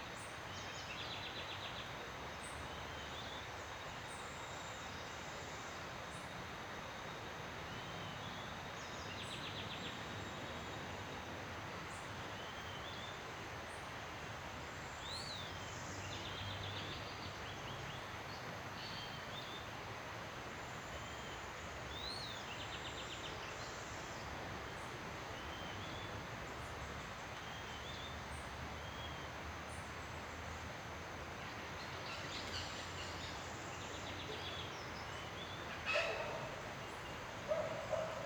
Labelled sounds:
Eastern Wood Pewee (Contopus virens)